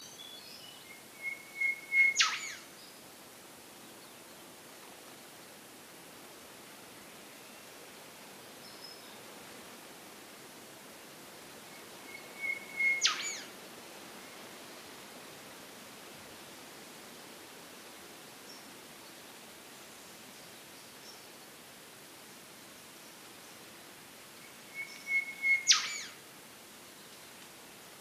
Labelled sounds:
Yellow-throated Whistler (Pachycephala macrorhyncha)
- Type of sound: Contact call, Song
- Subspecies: calliope
- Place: Mt Laritame, Baucau, East Timor
- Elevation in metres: 1280
- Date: 2008-05-17 09:00